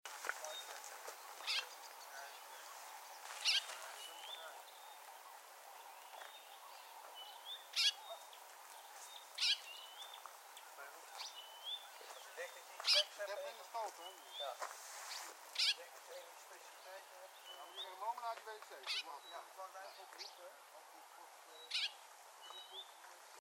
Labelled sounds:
Yellow-spotted Bush Sparrow (Gymnoris pyrgita)
- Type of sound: call
- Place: Borena, Oromia, Ethiopia
- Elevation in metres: 750
- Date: 2015-01-17 07:44